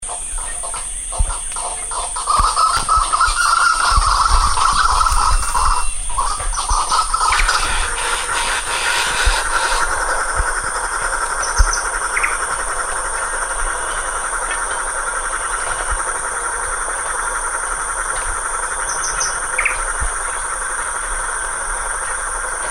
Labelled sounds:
Greater Ani (Crotophaga major)
- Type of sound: song
- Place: Coloso, Sucre, Montes de Maria, Colombia
- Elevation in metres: 300
- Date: 2011-08-08 08:00